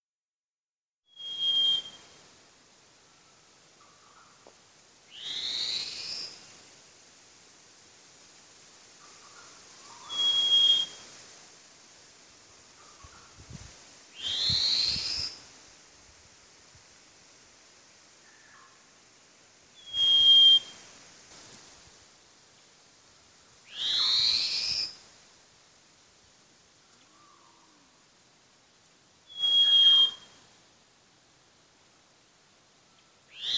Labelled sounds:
Northern Scrub Robin (Drymodes superciliaris)
- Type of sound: call
- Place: Rainforest Camp, Iron Range National Park, Cape York Peninsula, Queensland, Australia
- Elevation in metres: 40
- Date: 2014-11-15 16:44